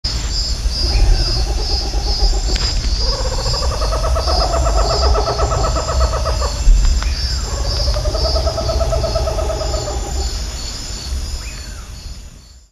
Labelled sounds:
Pacific Screech Owl (Megascops cooperi)
- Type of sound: song
- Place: Hotel Museo EL Ceibo, Moyogalpa, Departamento de Rivas, Nicaragua
- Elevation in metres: 40
- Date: 2017-07-01 19:30
- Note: there 4 seen simultaneously within 10 meters plus maybe 2 more individuals about 50-60 meters away. all calling . Recording made with iPhone 7, no mic. This was literally at the reception area